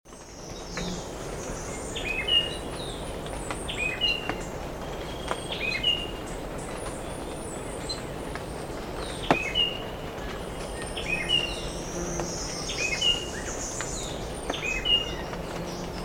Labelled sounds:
Grey-breasted Wood Wren (Henicorhina leucophrys)
- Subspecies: leucophrys
- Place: PNN Cueva de los Guácharos, Colombia
- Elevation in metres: 1810
- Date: 2001-01-11